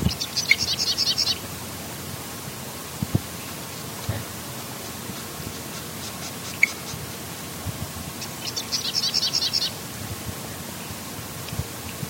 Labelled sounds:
Grass Wren (Cistothorus platensis)
- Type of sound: song